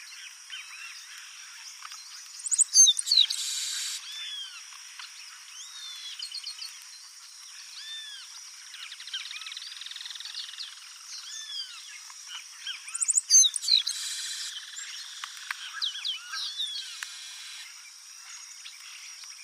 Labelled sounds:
Chestnut-capped Blackbird (Chrysomus ruficapillus)
- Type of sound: song
- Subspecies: frontalis
- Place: Reserva Ecológica de Guapi Açu (REGUA), RJ, Brazil
- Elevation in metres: 30
- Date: 2015-10-21 18:15